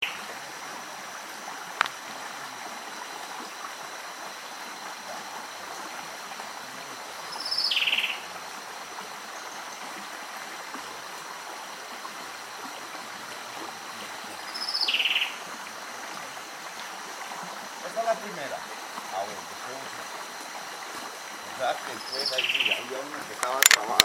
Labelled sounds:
Bay Wren (Cantorchilus nigricapillus)
- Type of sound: call
- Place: Amalfi, Antioquia, Colombia
- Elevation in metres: 1500
- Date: 2016-03-12 07:00
- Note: One individual was heard on riparian vegetation. The place still have some small fragments of forest relatively well conserved. Recording distance was aprox 8 meters